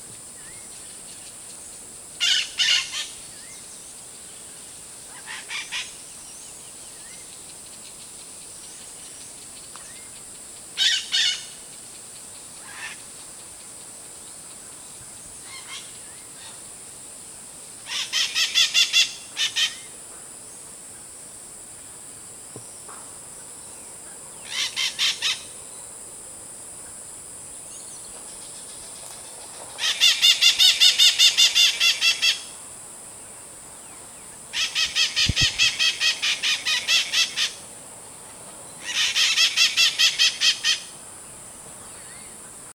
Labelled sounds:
White-eyed Parakeet (Psittacara leucophthalmus)
- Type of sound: call